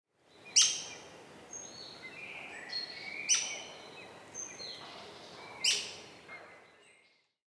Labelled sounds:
Great Spotted Woodpecker (Dendrocopos major)
- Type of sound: call
- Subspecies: poelzami
- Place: Chammaz Kola, Nur, Mazandaran Province, Iran
- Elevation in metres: 0
- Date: 2022-04-21 10:15